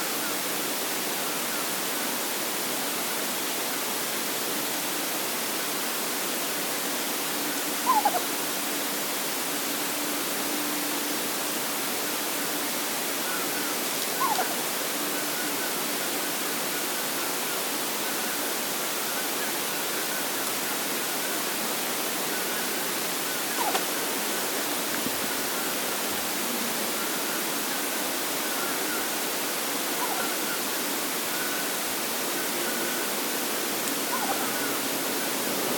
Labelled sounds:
Western Screech Owl (Megascops kennicottii)
- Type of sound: call